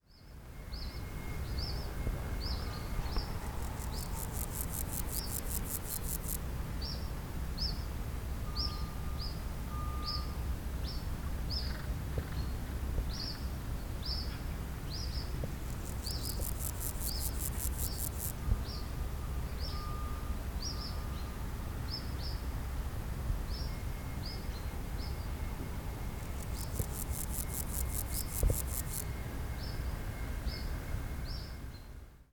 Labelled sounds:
Meadow Grasshopper (Pseudochorthippus parallelus)
- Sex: male
- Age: adult
- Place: Lith, Oss, Noord-Brabant, Netherlands
- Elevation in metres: 10
- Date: 2023-08-24 11:59